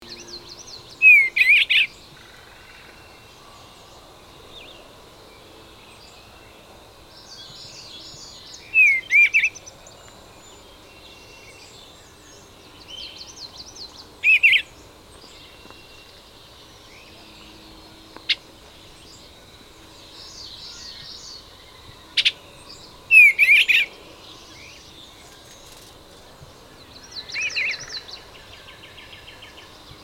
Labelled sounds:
Eastern Bluebird (Sialia sialis)
- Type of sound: call, song
- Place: Murphy-Hanrehan Park Reserve, Dakota, Minnesota, United States
- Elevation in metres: 300
- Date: 2014-05-25 07:15
- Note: Calling from tree perches at prairie-woodland boundary. Periodically flying down to forage on the ground in the prairie and trail. Recorded with parabolic reflector and Sony PCM-M10